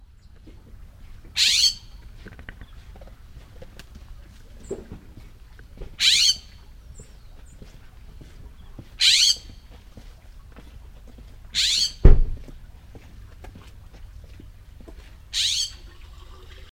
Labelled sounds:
California Scrub Jay (Aphelocoma californica)
- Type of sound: call
- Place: Navarro Winery, Mendocino County, California, United States
- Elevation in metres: 80
- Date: 2015-12-12 13:41